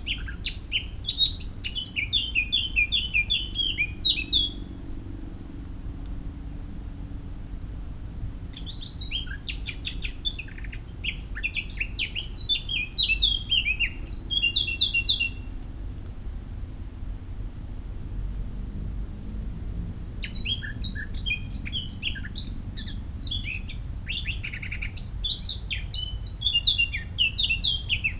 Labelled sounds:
Eurasian Blackcap (Sylvia atricapilla)
- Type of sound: song